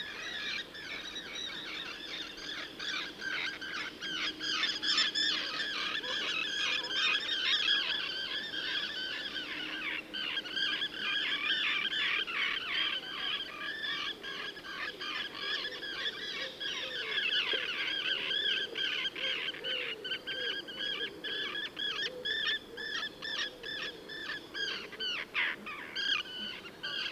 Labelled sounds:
Arctic Tern (Sterna paradisaea)